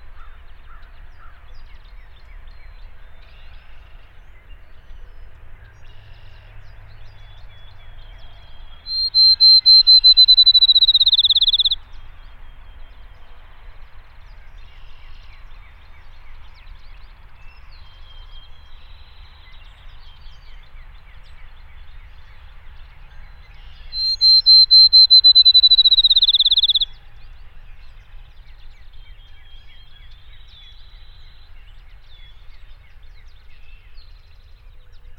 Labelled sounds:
Field Sparrow (Spizella pusilla)
- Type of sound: song